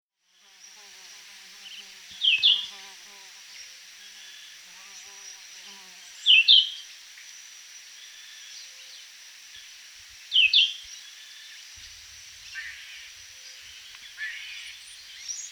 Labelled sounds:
Chivi Vireo (Vireo chivi)
- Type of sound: song
- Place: Explornapo, Loreto, Peru
- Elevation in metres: 120
- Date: 2010-07-27 10:30